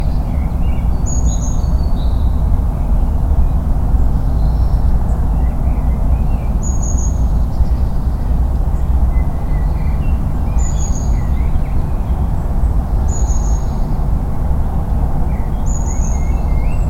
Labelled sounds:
Long-tailed Tit (Aegithalos caudatus)
- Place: Dziki Park Angielski na Gocławiu (near Warszawa), Warszawa, Mazowieckie, Poland
- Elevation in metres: 80
- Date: 2021-05-14 05:30